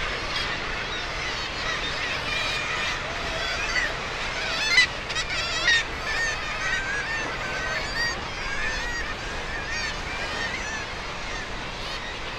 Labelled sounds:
Black-legged Kittiwake (Rissa tridactyla)